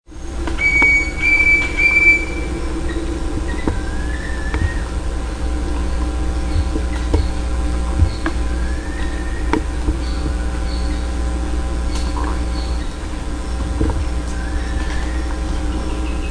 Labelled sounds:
Ringed Woodpecker (Celeus torquatus)
- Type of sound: call?
- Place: Pampa Juliaca, Pampas del Heath, Madre de Dios, Peru
- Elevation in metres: 200
- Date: 2011-06-05 5:45